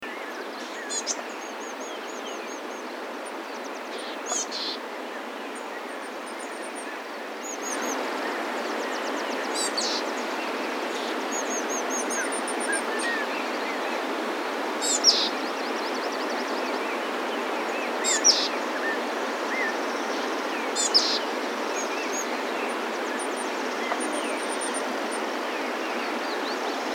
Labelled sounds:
Sichuan Tit (Poecile weigoldicus)
- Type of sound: call
- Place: China below Mengbi Pass, Maerkang-Balangshan highway, Sichuan, China
- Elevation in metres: 4000
- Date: 2012-05-31 09:30